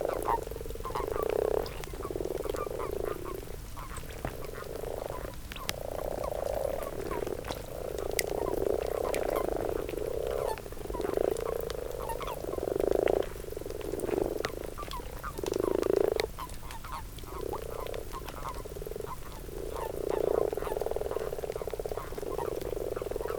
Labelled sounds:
Common Frog (Rana temporaria)
- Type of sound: advertisement call